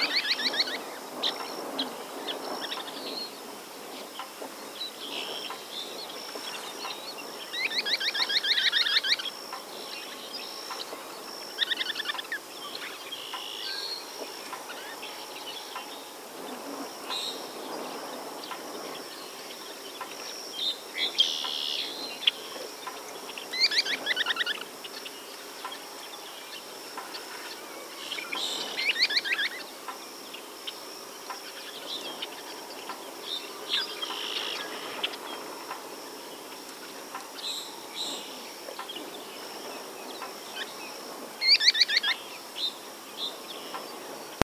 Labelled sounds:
Semipalmated Sandpiper (Calidris pusilla)